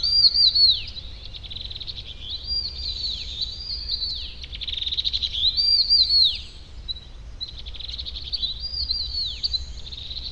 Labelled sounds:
Vinous-throated Parrotbill (Sinosuthora webbiana)
- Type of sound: song